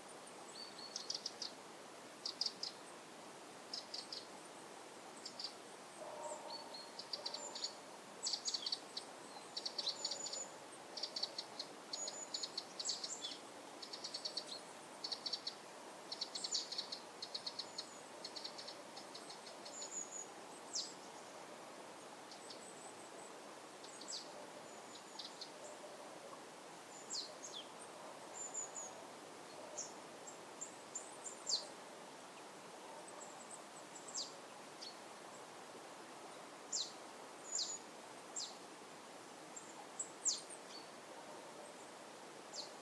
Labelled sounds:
Marsh Tit (Poecile palustris)
- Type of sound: call